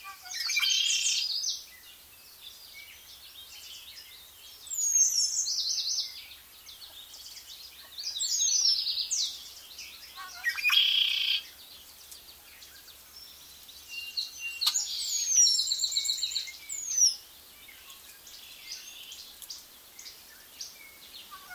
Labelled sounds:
Red-winged Blackbird (Agelaius phoeniceus)